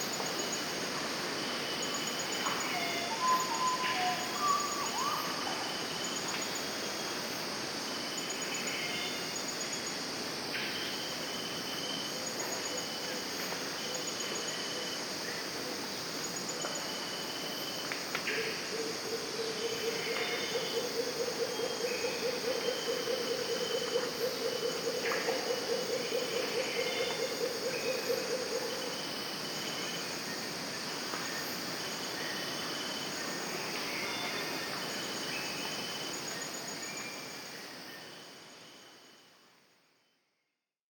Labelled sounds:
New Guinea Bronzewing (Henicophaps albifrons)
- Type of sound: song